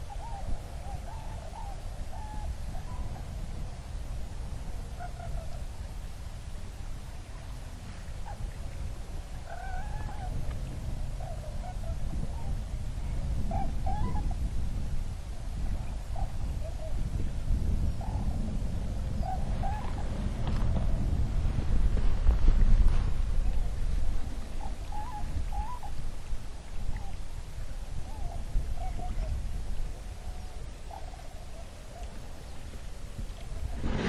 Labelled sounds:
Tundra Swan (Cygnus columbianus)
- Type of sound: call